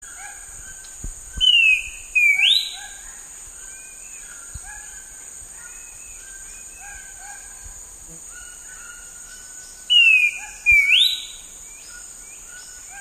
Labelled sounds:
Varzea Schiffornis (Schiffornis major)
- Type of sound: song
- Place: Matraca trail, Inirida, Guainia, Colombia
- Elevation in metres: 100
- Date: 2014-02-01 17:00
- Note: Vocalization from a bird responding strongly to playback. The bird was not recorded before playback, when it was giving its full song. After playback of XC38577 the bird approached closely - though mostly remaining out of sight - and gave this vocalization, which I'm not sure is better classified as a shortened song or as a call